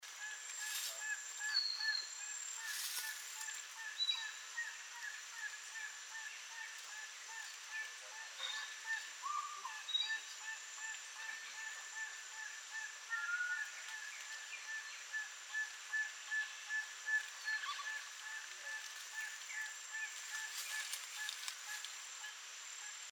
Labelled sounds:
Crested Guan (Penelope purpurascens)
- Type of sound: call
- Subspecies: purpurascens
- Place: Paval, Chiapas, Mexico
- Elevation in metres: 600
- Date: 2015-03-28 16:32
- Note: bad voices in the foreground filtered as best possible